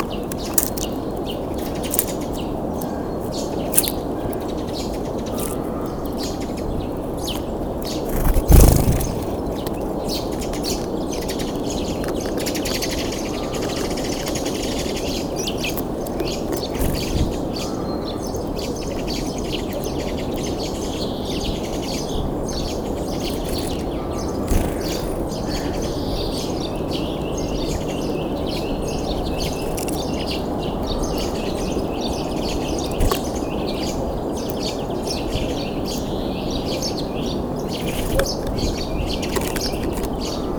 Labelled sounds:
Eurasian Tree Sparrow (Passer montanus)